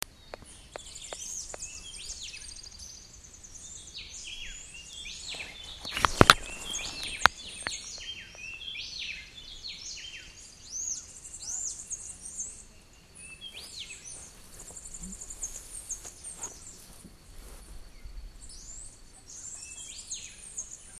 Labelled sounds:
Grey-breasted Wood Wren (Henicorhina leucophrys)
- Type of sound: call
- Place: Laguna de Pedro Palo, Cundinamarca, Colombia
- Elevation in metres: 1750
- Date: 2009-10-13 12:00